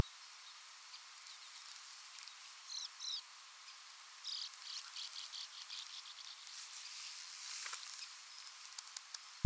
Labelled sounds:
Sand Martin (Riparia riparia)
- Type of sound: flight call
- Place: Maarn, Utrechtse Heuvelrug, Utrecht, Netherlands
- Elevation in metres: 30
- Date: 2018-09-10 09:00